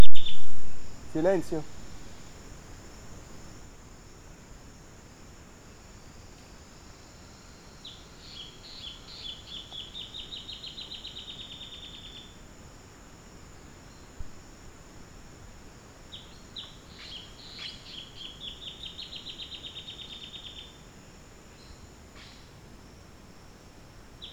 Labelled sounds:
Striated Antbird (Drymophila devillei)
- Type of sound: song
- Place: Trocha Colpha, Peru